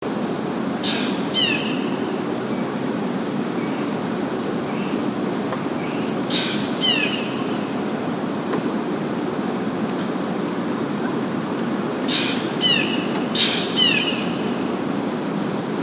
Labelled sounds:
Black Drongo (Dicrurus macrocercus)
- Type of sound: Song
- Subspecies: harterti
- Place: Dali City, Taichung County, Taiwan
- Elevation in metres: 50
- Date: 2010-05-03 0:56
- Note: Singing in night time!